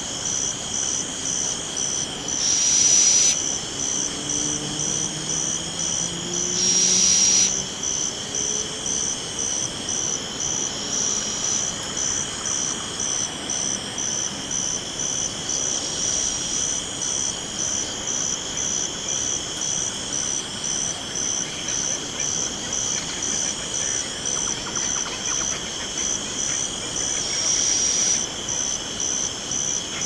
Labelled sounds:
Little Owl (Athene noctua)
- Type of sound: begging call